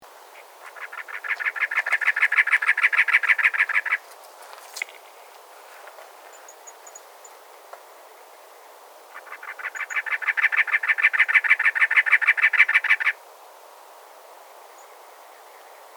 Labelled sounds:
Cactus Wren (Campylorhynchus brunneicapillus)
- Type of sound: song
- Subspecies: couesi
- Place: United States Catalina State Park, Pima Co., Arizona, United States
- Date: 2008-02-23 11:00